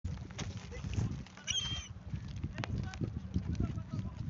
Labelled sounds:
European Herring Gull (Larus argentatus)
- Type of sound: call
- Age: juvenile
- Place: Saint-Malo, Ille-et-Vilaine, Bretagne, France
- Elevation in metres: 10
- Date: 2022-11-05 16:00